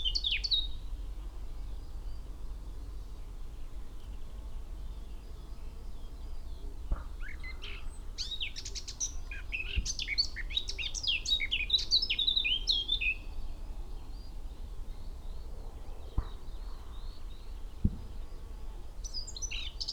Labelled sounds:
Eurasian Blackcap (Sylvia atricapilla)
- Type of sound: song